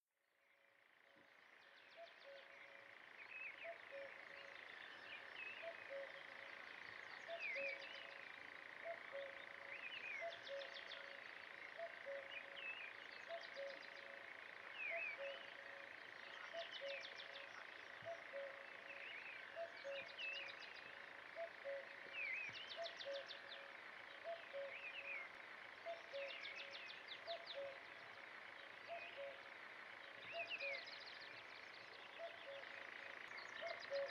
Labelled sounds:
Common Cuckoo (Cuculus canorus)
- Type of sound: song
- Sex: male
- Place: Emst, Epe, Gelderland, Netherlands
- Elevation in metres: 30
- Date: 2017-05-23 04:23